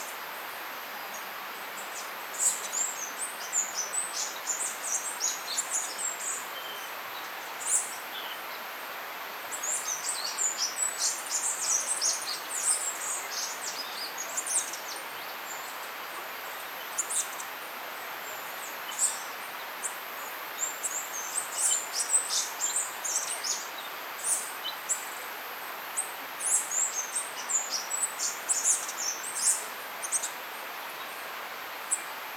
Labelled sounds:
Dusky-faced Tanager (Mitrospingus cassinii)
- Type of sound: song